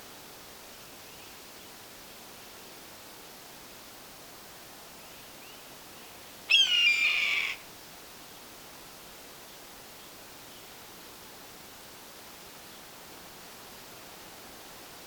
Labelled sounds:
Red-tailed Hawk (Buteo jamaicensis)
- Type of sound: call
- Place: Montana (near Valier), Pondera County, Montana, United States
- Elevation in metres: 1200
- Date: 2017-06-25 14:50
- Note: Recording amplified. High pass filter 6db. Bird perched calling at Great Horned Owl incubating in nest